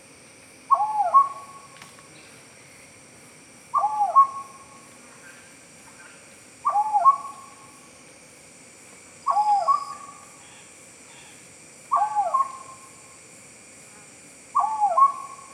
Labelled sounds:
New Guinea Friarbird (Philemon novaeguineae)
- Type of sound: song